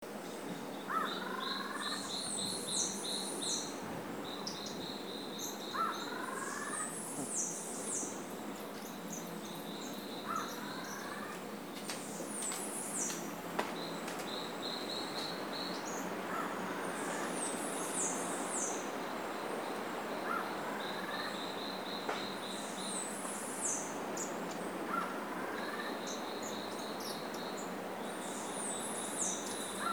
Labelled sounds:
Black-crowned Antshrike (Thamnophilus atrinucha)
- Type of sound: call
- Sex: male
- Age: adult
- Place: Yard, Boca del Drago, Isla Colon, Bocas del Toro, Panama
- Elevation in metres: 10
- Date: 2019-10-22 10:30
- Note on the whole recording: Foraging pair in forest off our deck